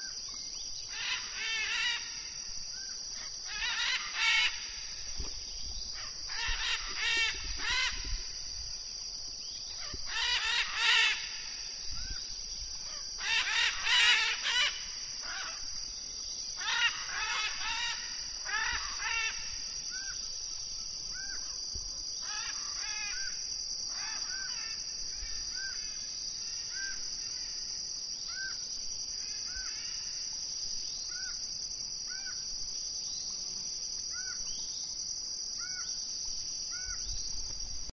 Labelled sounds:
Military Macaw (Ara militaris)
- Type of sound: call